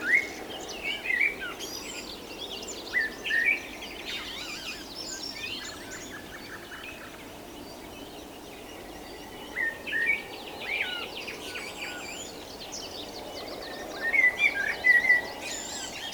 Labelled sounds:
Common Blackbird (Turdus merula)
- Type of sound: song